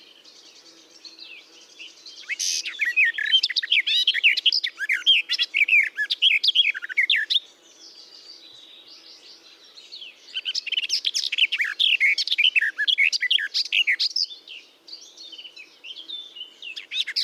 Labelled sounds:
Garden Warbler (Sylvia borin)
- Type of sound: song